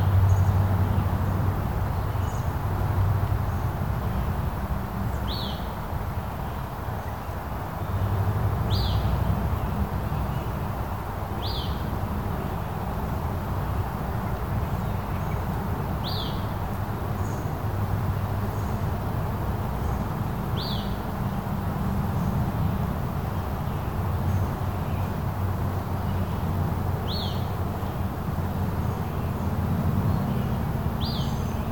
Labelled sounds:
Acadian Flycatcher (Empidonax virescens)
- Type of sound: call